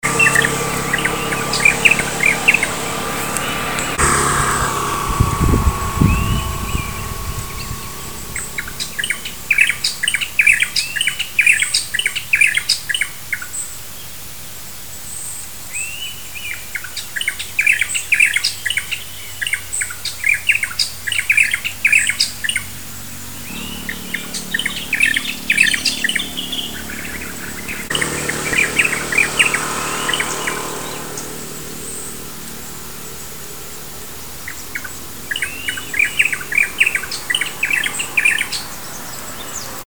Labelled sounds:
White-browed Bulbul (Pycnonotus luteolus)
- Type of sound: song
- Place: Sanguem, South Goa, Goa, India
- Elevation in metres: 20
- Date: 2016-03-20 04:00